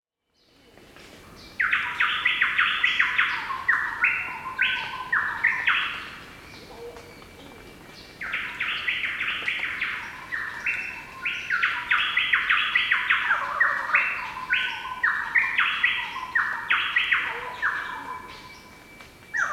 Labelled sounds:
Chowchilla (Orthonyx spaldingii)
- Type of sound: song
- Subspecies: spaldingii
- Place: Wallaman Falls Rd, Girringun National Park, Queensland, Australia
- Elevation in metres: 600
- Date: 2018-09-08 07:30